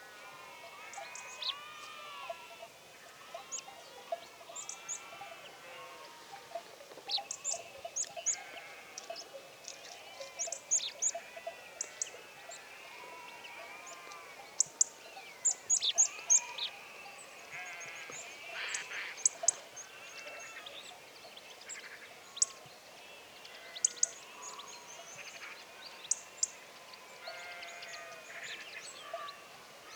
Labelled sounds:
Richard's Pipit (Anthus richardi)
- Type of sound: call, flight call
- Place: Mas Chauvet / ISTRES, France
- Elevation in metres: 30
- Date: 2021-11-21 10:00